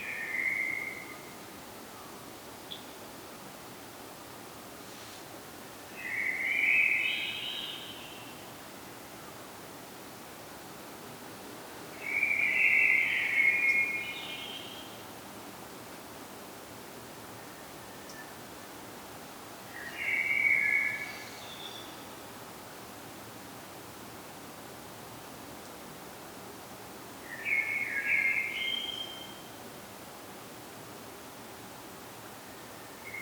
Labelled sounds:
Common Blackbird (Turdus merula)
- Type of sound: song